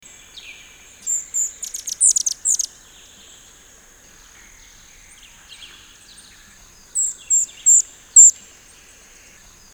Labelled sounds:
Bahama Woodstar (Nesophlox evelynae)
- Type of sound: call
- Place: The Y, South Abaco, Bahamas
- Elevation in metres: 10
- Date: 2016-05-19 07:50
- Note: calls from a female bird perched at eye-level in the dense understory of tall pine forest